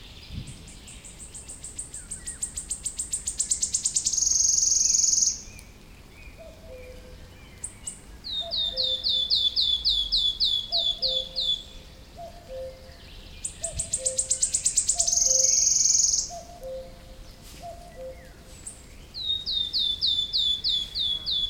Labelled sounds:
Wood Warbler (Phylloscopus sibilatrix)
- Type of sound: song